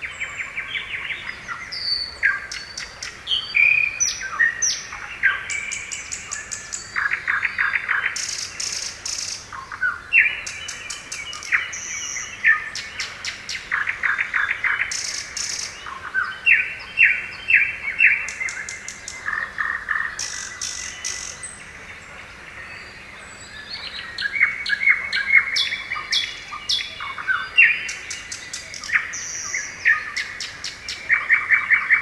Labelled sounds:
Thrush Nightingale (Luscinia luscinia)
- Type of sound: song